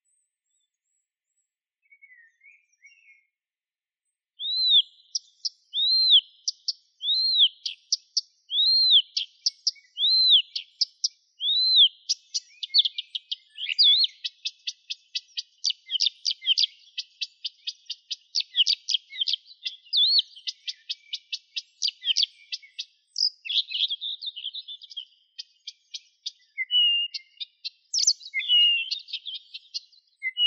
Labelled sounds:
Blyth's Reed Warbler (Acrocephalus dumetorum)
- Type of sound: song